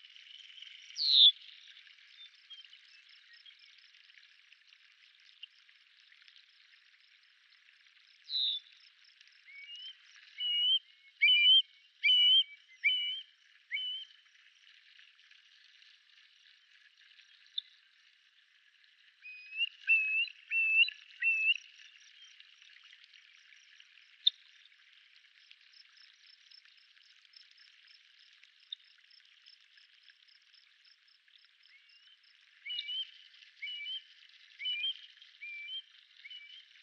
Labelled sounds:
Long-billed Curlew (Numenius americanus)
- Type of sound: song